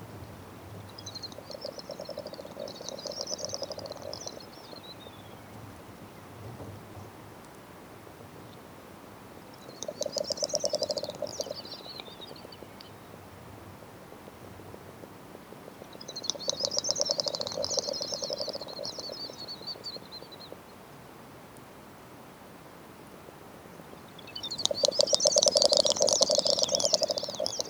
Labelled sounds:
Great Snipe (Gallinago media)
- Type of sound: song